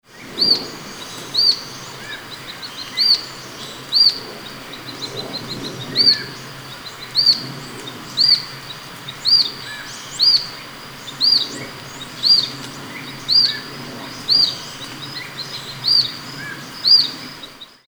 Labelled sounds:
Rough-legged Tyrannulet (Phyllomyias burmeisteri)
- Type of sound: chamado
- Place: RPPN Serra Bonita, Camacan-BA, Bahia, Brazil
- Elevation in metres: 900
- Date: 2017-06-25 10:25